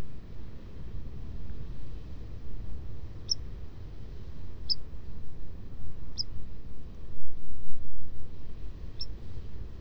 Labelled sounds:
Red Phalarope (Phalaropus fulicarius)
- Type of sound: call
- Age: juvenile
- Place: Municipal District of Rosslare (near Crossscales), Wexford, County Wexford, Ireland
- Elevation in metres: 0
- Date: 2023-09-29 16:00
- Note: Deliberate recording